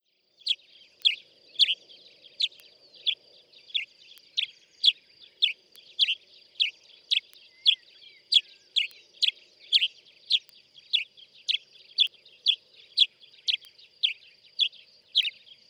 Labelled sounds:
Southern Grey-headed Sparrow (Passer diffusus)
- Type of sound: call, song
- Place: Hlane Camp, Hlane National Park, Swaziland
- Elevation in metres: 280
- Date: 2017-03-13 05:43